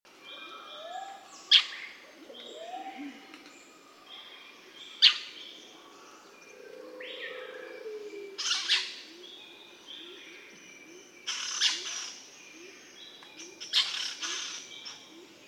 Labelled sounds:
Tooth-billed Bowerbird (Scenopoeetes dentirostris)
- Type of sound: call
- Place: Lake Eacham, Atherton Tableland Qld, Australia
- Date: 2011-12-26 06:34